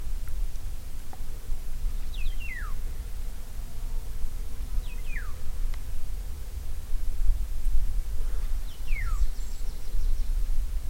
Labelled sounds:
Eurasian Golden Oriole (Oriolus oriolus)
- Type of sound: call, song
- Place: Starigrad, Općina Starigrad, Zadar County, Croatia
- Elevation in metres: 550
- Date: 2014-07-11 06:00
- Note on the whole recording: at least two birds singing and calling from a wooded ravine